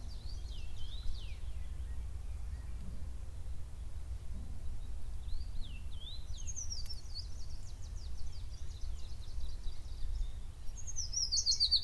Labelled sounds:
Willow Warbler (Phylloscopus trochilus)
- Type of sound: song